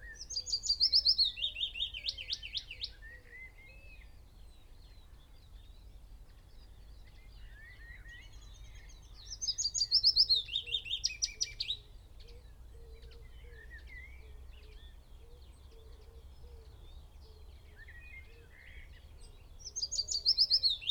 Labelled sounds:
Willow Warbler (Phylloscopus trochilus)
- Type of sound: song